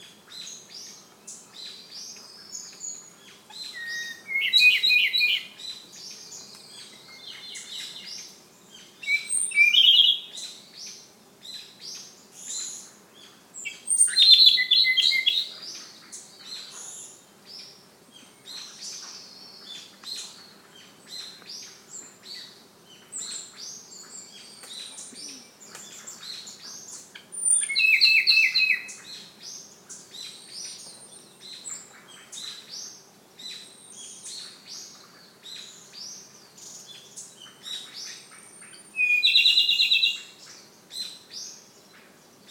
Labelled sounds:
Ryukyu Robin (Larvivora komadori)
- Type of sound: song